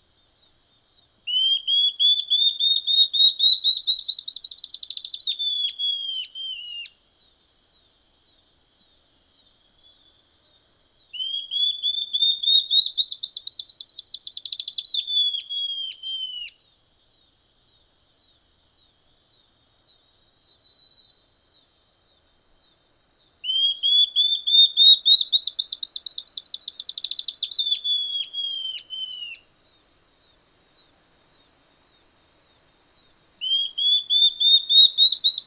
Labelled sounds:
Ocellated Antbird (Phaenostictus mcleannani)
- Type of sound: song